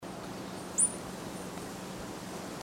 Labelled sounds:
Green-throated Carib (Eulampis holosericeus)
- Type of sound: call
- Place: Humacao Nature Reserve, Puerto Rico
- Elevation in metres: 1
- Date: 2009-04-03 10:35
- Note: Call given on takeoff from perch in mangrove swamp edge